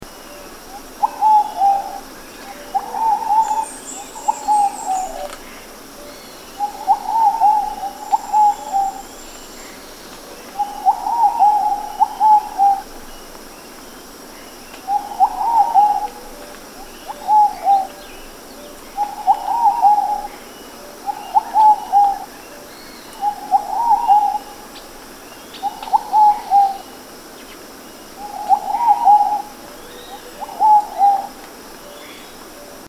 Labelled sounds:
Ruddy Pigeon (Patagioenas subvinacea)
- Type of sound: canto
- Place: Serra da Curiosidade, Carolina-MA, Maranhão, Brazil
- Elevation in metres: 330
- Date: 2016-04-17 07:15
- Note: habitat:Mata Úmida de Baixão; recorder:Sony PCM-M10; microphone:Sennheiser ME-066; volume setting:8.; weather:Ensolarado